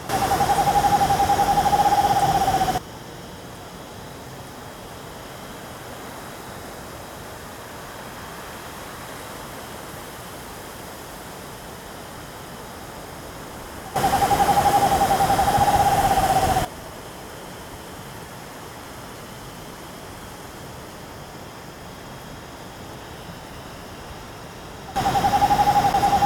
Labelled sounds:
Eastern Screech Owl (Megascops asio)